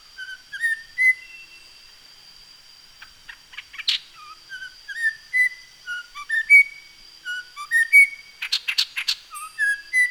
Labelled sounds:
Sooty Ant Tanager (Habia gutturalis)